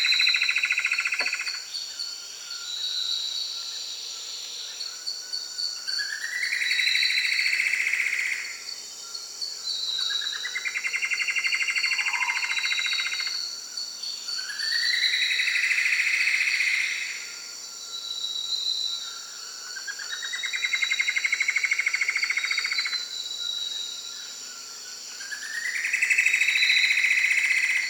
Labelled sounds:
Plumbeous Antbird (Myrmelastes hyperythrus)
- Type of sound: call